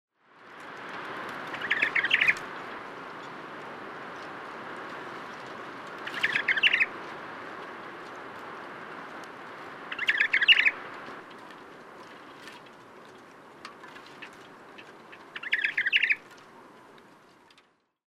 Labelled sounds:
Pale-winged Starling (Onychognathus nabouroup)